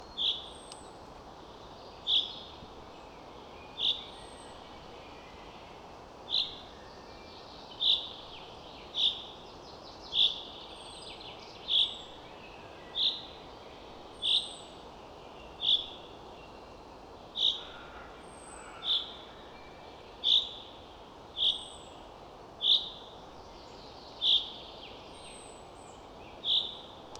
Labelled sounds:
Common Chaffinch (Fringilla coelebs)
- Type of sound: call
- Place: Gmina Gołdap, gołdapski, Warmińsko-Mazurskie, Poland
- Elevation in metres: 200
- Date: 2020-06-01 08:00
- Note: Mixed coniferous forest